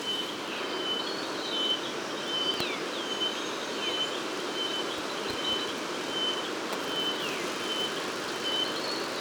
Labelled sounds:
Taiwan Bush Warbler (Locustella alishanensis)
- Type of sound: song
- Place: Guanwu, Taiwan
- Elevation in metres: 2300
- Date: 2020-06-11 06:30